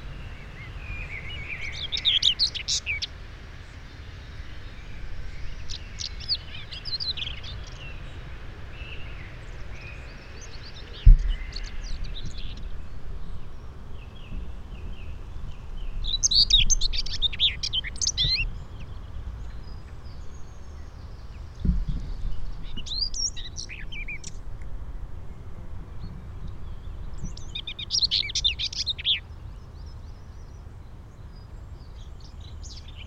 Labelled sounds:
Common Whitethroat (Curruca communis)